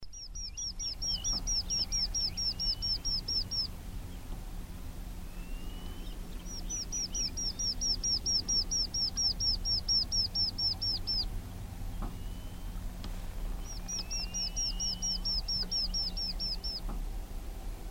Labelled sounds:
Rufous-eared Warbler (Malcorus pectoralis)
- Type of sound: call
- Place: Cradock, Eastern Cape, South Africa
- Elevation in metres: 1000
- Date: 2014-08-11 08:30